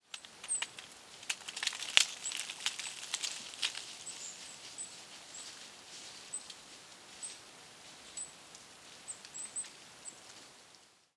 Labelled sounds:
Coal Tit (Periparus ater)
- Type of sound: call, high pitched contact call
- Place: Bludesch (near Schnifis), Feldkirch District, Vorarlberg, Austria
- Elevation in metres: 650
- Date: 2021-11-28 10:30
- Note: mixed species flock in mixed coniferous-deciduous forest, focus on Coal Tit foraging in a small spruce tree in the undergrowth (distance ~5-10m)